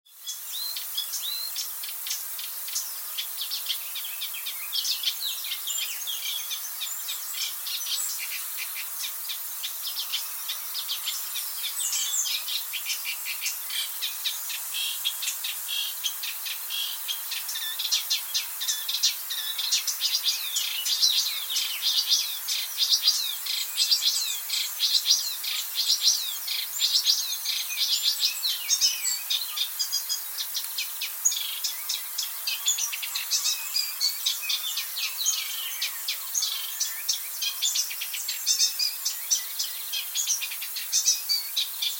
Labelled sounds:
Eurasian Reed Warbler (Acrocephalus scirpaceus)
- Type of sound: song
- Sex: male
- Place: Estuário do Âncora, Caminha, Viana do Castelo, Portugal
- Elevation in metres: 0
- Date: 2022-05-21 11:37